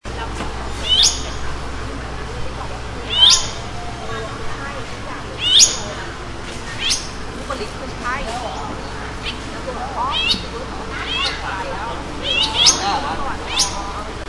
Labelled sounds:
Olive Bulbul (Iole viridescens)
- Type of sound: song
- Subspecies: cinnamomeoventris
- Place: Kaeng Krachan National Park, KM 7-12, Phetchaburi, Thailand
- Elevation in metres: 340
- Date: 2018-01-13 17:00